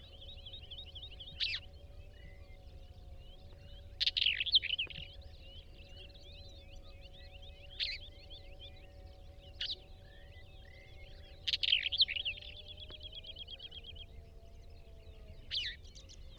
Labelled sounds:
Western Black-eared Wheatear (Oenanthe hispanica)